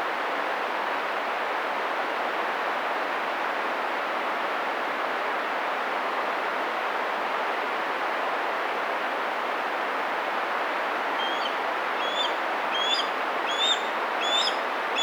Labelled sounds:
Harris's Hawk (Parabuteo unicinctus)